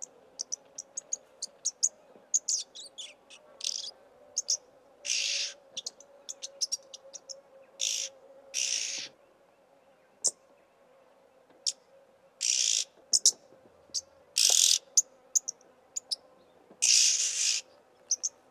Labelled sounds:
Red-billed Oxpecker (Buphagus erythrorynchus)
- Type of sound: call